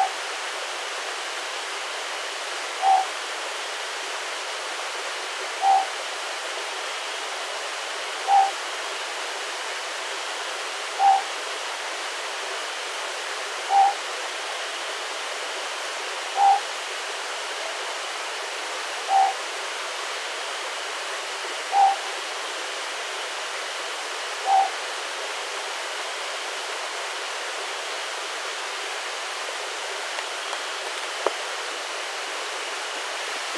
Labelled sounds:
Long-whiskered Owlet (Xenoglaux loweryi)
- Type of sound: song